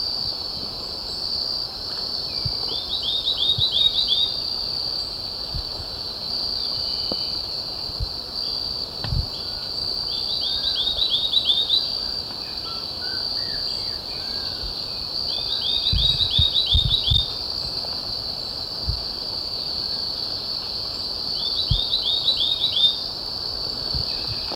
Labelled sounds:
Olivaceous Greenlet (Hylophilus olivaceus)
- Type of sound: song